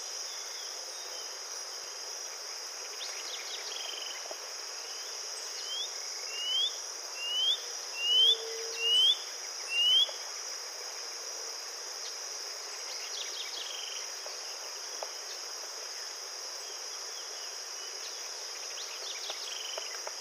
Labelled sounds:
White-bellied Seedeater (Sporophila leucoptera)
- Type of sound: song